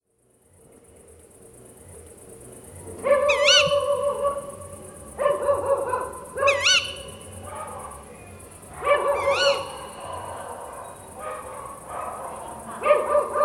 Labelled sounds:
Tawny Owl (Strix aluco)
- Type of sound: call
- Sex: female
- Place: Bocchigliero, Provincia di Cosenza, Calabria, Italy
- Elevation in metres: 900
- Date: 2020-07-14 21:31
- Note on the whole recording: Finally the male flew over the area